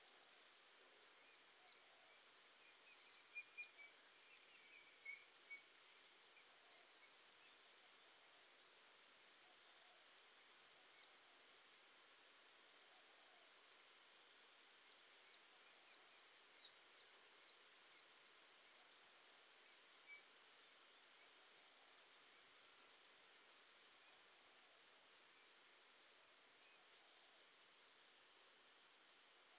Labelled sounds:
Pied Falconet (Microhierax melanoleucos)